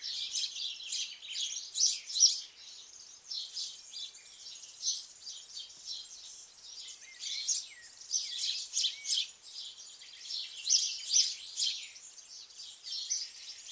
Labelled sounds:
House Sparrow (Passer domesticus)